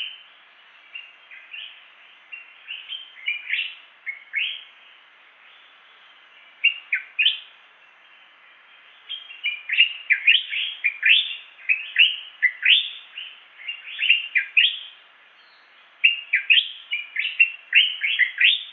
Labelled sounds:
Common Bulbul (Pycnonotus barbatus)
- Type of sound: song